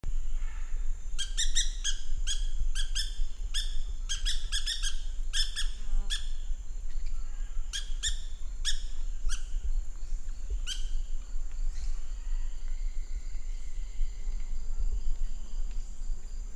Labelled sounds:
Crimson-bellied Parakeet (Pyrrhura perlata)
- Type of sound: call
- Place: Itaituba, Para, Brazil
- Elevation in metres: 180
- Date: 2011-12-03 11:00